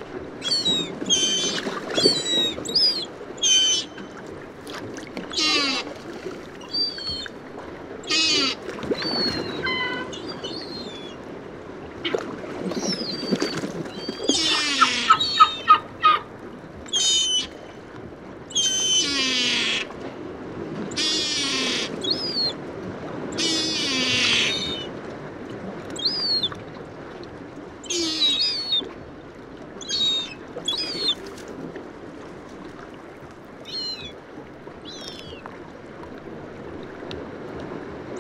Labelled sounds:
Yellow-legged Gull (Larus michahellis)
- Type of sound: call